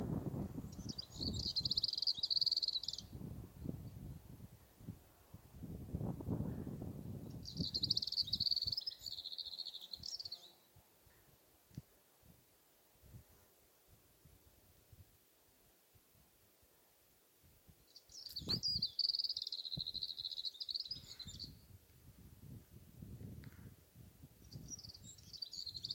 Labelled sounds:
Marmora's Warbler (Curruca sarda)
- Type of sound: song
- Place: Regional Natural Park of Corsica (near Corte), Haute-Corse, Corse, France
- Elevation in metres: 1200
- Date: 2019-05-07 15:00